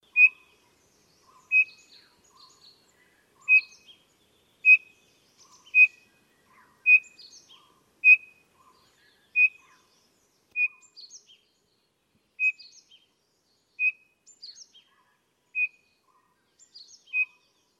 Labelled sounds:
Giant Nuthatch (Sitta magna)
- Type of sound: call
- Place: Doi Ang Khang, North Western Thailand, Thailand
- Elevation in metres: 1400
- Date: 2015-02-16 08:30